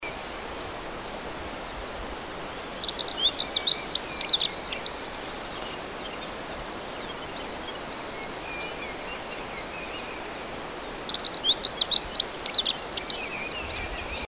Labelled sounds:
Dunnock (Prunella modularis)
- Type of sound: song
- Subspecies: mabbotti
- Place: Plateau de Beille, Pech, Midi-Pyrenees, France
- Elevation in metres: 1800
- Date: 2011-05-15